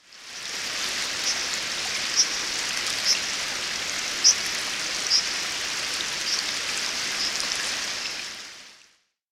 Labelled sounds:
Brown Dipper (Cinclus pallasii)
- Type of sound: flight call
- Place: Langtang National Park (near Langtang), Bagmati, Central Region, Nepal
- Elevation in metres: 2400
- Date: 2013-03-07 08:30